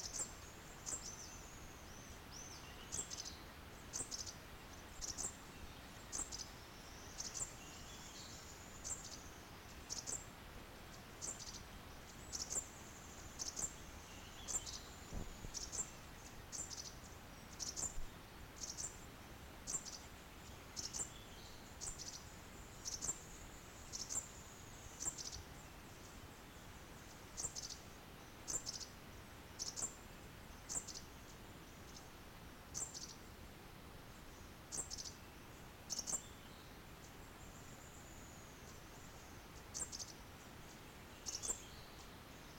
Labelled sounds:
Lesser Violetear (Colibri cyanotus)
- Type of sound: song